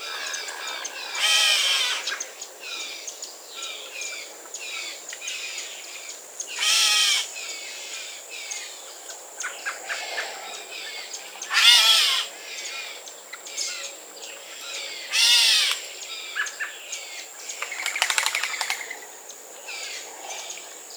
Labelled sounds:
Grey Catbird (Dumetella carolinensis)
- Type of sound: call
- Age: adult
- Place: Fort Drum Conservation Area, Okeechobee County, Florida, United States
- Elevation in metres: 10
- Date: 2020-02-19 17:30
- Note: bird flew into some heavy brush on the side of the road, gave this call a few times and then flew off. Habitat was brushy vegetation on the edge of a water filled ditch